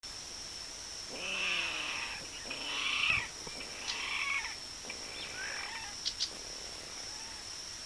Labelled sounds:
Water Rail (Rallus aquaticus)
- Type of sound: song
- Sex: male
- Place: brazo del este, sevilla, andalucía, Spain
- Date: 2016-08-13